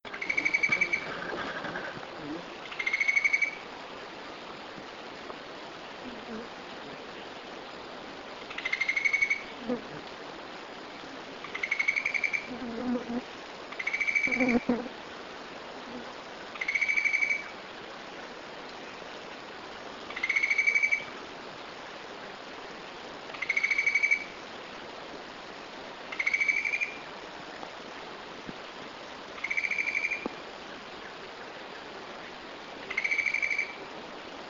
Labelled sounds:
Zimmer's Tody-Tyrant (Hemitriccus minimus)
- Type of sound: song
- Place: Upper Juruena river (right margin), state of Mato Grosso, Brazil
- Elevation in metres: 400
- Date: 2006-12-06 09:30
- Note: Recorded at a gallery forest along Juruena river